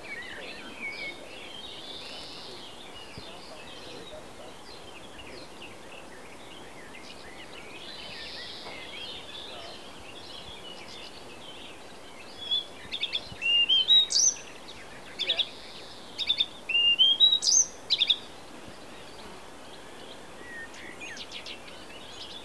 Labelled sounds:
Blyth's Reed Warbler (Acrocephalus dumetorum)